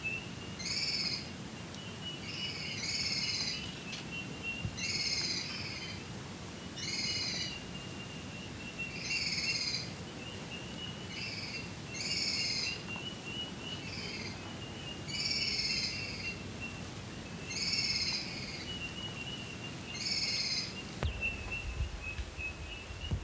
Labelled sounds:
Brown-rumped Tapaculo (Scytalopus latebricola)
- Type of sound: call